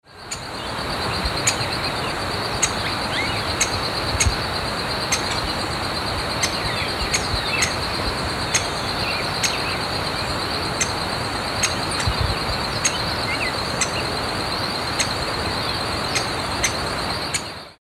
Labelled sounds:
Smoky-brown Woodpecker (Leuconotopicus fumigatus)
- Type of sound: call, calls
- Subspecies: obscuratus
- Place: Azuay: upper Yunguilla Valley, Ecuador
- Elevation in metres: 1650
- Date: 1999-06-18 6:45